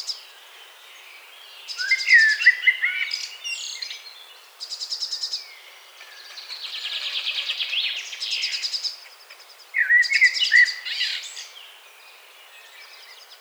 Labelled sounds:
Common Blackbird (Turdus merula)
- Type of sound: song